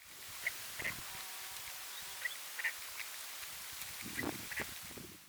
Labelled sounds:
Chestnut-bellied Sandgrouse (Pterocles exustus)
- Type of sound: flight call
- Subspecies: exustus
- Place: Réserve de faune de Ndiael, Saint-Louis, Senegal
- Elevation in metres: 10
- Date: 2014-05-10 10:30
- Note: A single bird flying past; rather windy conditions